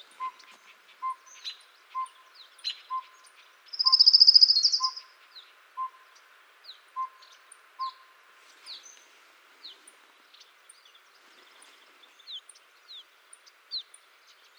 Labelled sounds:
Orange-crowned Warbler (Leiothlypis celata)
- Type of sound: song